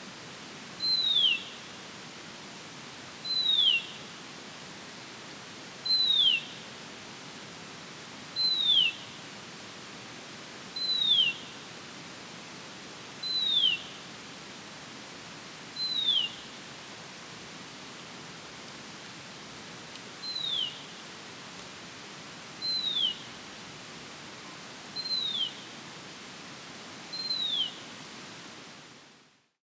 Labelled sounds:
Horsfield's Bronze Cuckoo (Chrysococcyx basalis)
- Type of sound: song